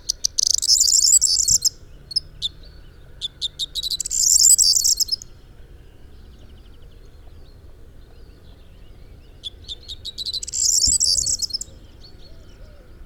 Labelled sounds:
Corn Bunting (Emberiza calandra)
- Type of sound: song